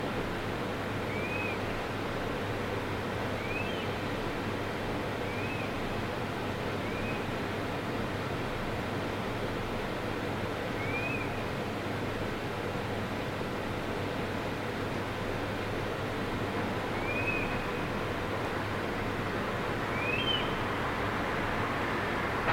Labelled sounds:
Eurasian Stone-curlew (Burhinus oedicnemus)
- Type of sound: nocturnal flight call
- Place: Grabels, Hérault, Occitanie, France
- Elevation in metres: 100
- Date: 2021-04-19 21:00
- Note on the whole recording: Oedicnème criard ? Burhinus oedicnemus ?